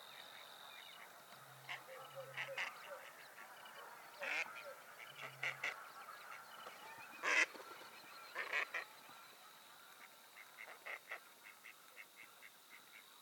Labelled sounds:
Mallard (Anas platyrhynchos)
- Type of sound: flight call
- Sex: female, male
- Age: adult
- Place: Poleski NP, Gmina Urszulin, Włodawa County, Lublin Voivodeship, Poland
- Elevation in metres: 170
- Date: 2024-04-16 20:00
- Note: 3 males chasing 1 female